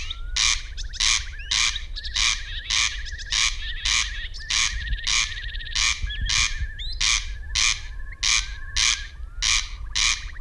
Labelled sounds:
Corn Crake (Crex crex)
- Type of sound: song
- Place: Marttila, Hämeen Härkätie, (near Huovaristo), Southwest Finland, Finland
- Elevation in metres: 70
- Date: 2018-05-24 02:45